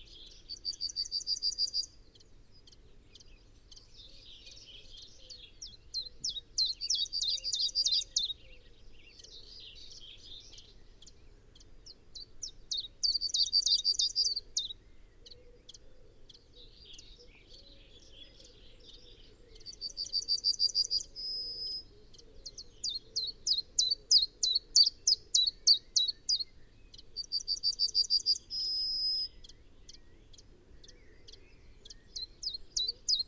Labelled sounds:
Common Chiffchaff (Phylloscopus collybita)
- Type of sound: call